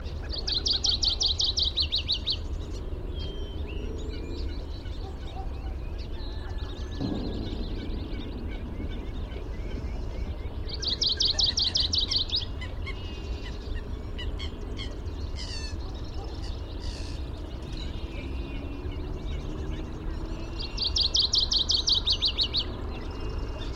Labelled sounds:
Black-polled Yellowthroat (Geothlypis speciosa)
- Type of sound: song
- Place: Ciénegas del Lerma, México, Mexico
- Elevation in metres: 2600
- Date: 2015-06-21 08:00
- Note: id 100% sure